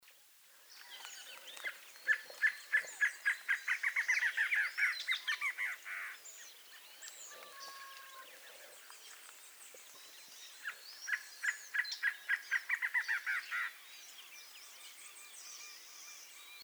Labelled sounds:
Silvery-cheeked Antshrike (Sakesphorus cristatus)
- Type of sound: song
- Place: Petrolina, Pernambuco State, Brazil
- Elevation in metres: 400
- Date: 2013-01-18 07:00
- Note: Two songs after playback from a male (and female answering first?) perched about 3-5m up in semiarid deciduous scrub (canopy 6-7m)